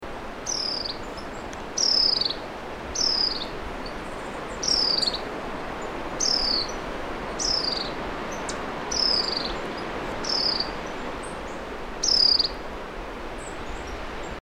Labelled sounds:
Ochraceous Wren (Troglodytes ochraceus)
- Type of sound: call
- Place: Copey District, Dota, San José, Costa Rica
- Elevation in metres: 2600
- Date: 2019-07-25 08:00